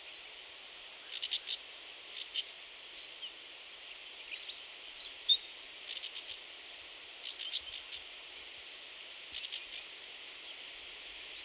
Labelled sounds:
Speckled Warbler (Pyrrholaemus sagittatus)